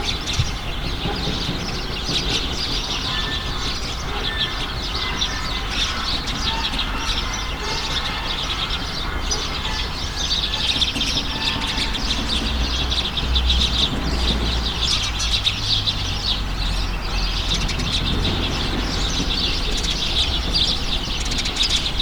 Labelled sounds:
House Sparrow (Passer domesticus)
- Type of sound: song
- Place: Santa Maria, Mato Santo Espírito(near Tavira), Tavira, Faro, Portugal
- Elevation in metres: 30
- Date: 2019-01-29 14:45